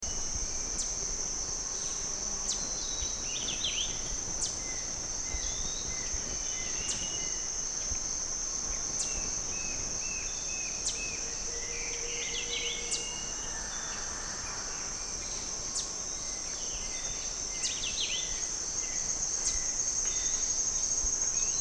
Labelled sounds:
Buff-cheeked Greenlet (Pachysylvia muscicapina)
- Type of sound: song
- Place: Machadinho d'Oeste, Rondônia, Brazil
- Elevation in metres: 90
- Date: 2014-02-08 09:00